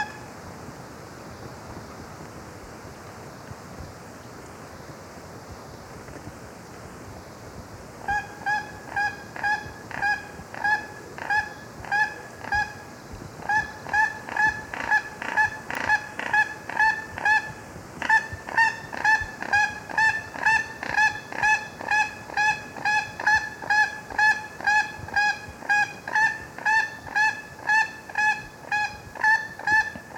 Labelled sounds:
Plate-billed Mountain Toucan (Andigena laminirostris)
- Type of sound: call